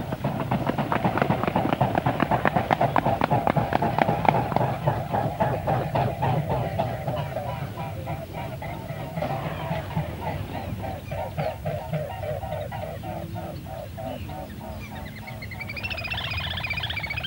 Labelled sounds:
Mute Swan (Cygnus olor)
- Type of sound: wing noise of 3 adults in flight